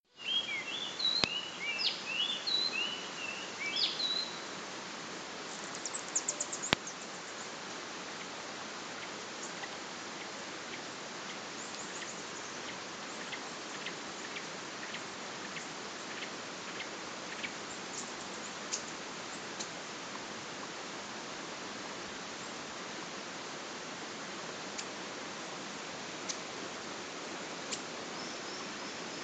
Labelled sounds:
Grey-breasted Wood Wren (Henicorhina leucophrys)
- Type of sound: song
- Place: Quebrada la Vieja, Bogotá, Colombia
- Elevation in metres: 2700
- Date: 2016-02-02 08:00